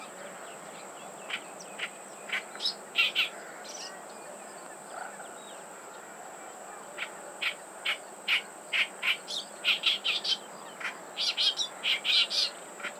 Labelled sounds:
Clamorous Reed Warbler (Acrocephalus stentoreus)
- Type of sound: song
- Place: East Khwar, Salalah, Oman
- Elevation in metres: 0
- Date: 2021-11-07 07:00
- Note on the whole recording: same ind. as XC686251